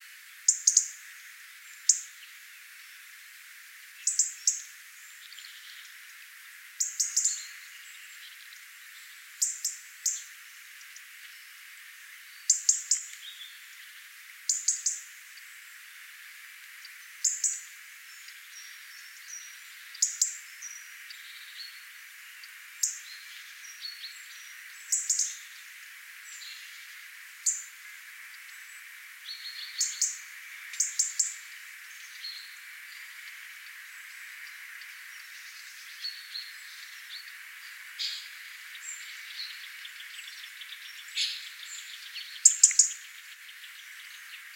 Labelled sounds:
European Robin (Erithacus rubecula)
- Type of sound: call
- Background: Dendrocopos major(?)
- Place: Augsburg, Lech km 47, 0--km 50, 4, Germany
- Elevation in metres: 500
- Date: 2014-09-30 08:00
- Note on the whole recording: at riverside of 'Lech'